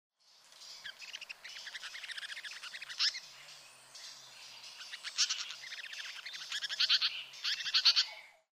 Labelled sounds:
Malagasy Paradise Flycatcher (Terpsiphone mutata)
- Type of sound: call
- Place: Ranomafana National Park, Fianarantsoa, Madagascar
- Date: 2012-10-22 09:00